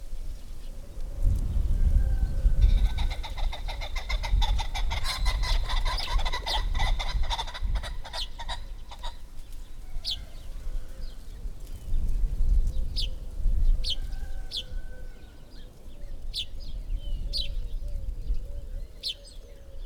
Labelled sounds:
Eurasian Tree Sparrow (Passer montanus)
- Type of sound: call
- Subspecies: montanus
- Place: Ryedale District, (near Helperthorpe), North Yorkshire, England, United Kingdom
- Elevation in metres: 80
- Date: 2021-02-13 07:21